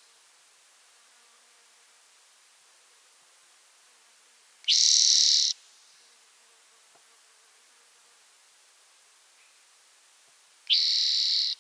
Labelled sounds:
Spotted Towhee (Pipilo maculatus)
- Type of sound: song